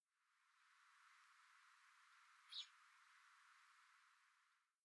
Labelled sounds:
Richard's Pipit (Anthus richardi)
- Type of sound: call, flight call
- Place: Wielrevelt, Haarzuilens, Utrecht, Netherlands
- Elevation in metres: 0
- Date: 2021-12-21 14:21